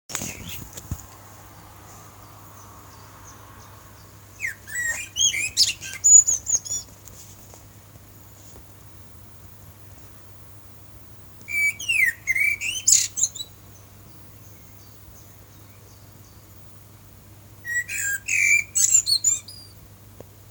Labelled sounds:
Common Blackbird (Turdus merula)
- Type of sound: song
- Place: Tysvær, Rogaland, Norway
- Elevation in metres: 50
- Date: 2019-06-11 21:30